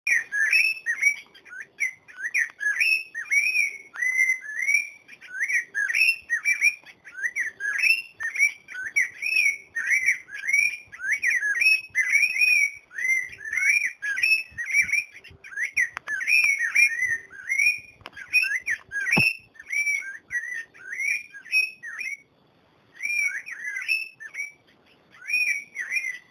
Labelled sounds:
Abbott's Babbler (Malacocincla abbotti)
- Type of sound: song
- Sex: male
- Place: Khao Yai National Park, Nakhon Ratchasima, Thailand
- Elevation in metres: 750
- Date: 2007-06-06 09:45
- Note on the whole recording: Encounter song from 2 mating pairs, this species usually sing this type of song when two mating pair meet each other at their territory edge